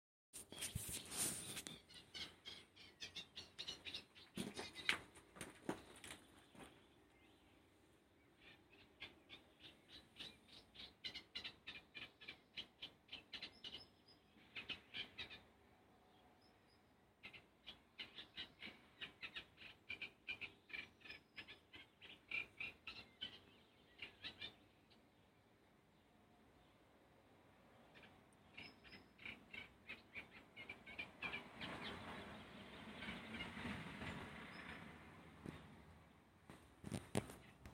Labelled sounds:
Eurasian Reed Warbler (Acrocephalus scirpaceus)
- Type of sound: song
- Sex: male
- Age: adult
- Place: Charchilla, Jura, Bourgogne-Franche-Comté, France
- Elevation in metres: 550
- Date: 2020-06-10 07:00